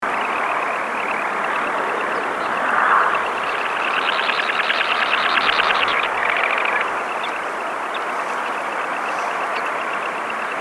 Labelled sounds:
Semipalmated Sandpiper (Calidris pusilla)
- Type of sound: flight call
- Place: Safety Sound, Nome Census Area, Alaska, United States
- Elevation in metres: 0
- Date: 2015-05-31 15:57